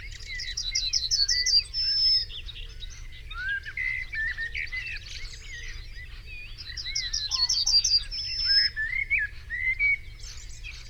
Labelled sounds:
Yellowhammer (Emberiza citrinella)
- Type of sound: song